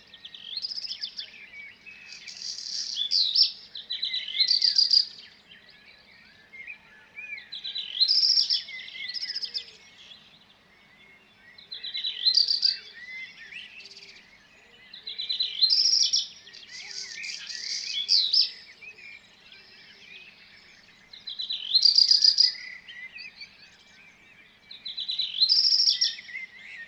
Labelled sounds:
Black Redstart (Phoenicurus ochruros)
- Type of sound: song